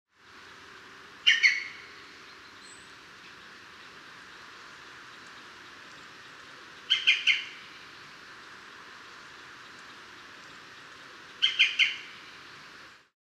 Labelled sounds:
European Green Woodpecker (Picus viridis)
- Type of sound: call
- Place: Bruinbos, Munte, Oost--Vlaanderen, Belgium
- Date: 2011-08-02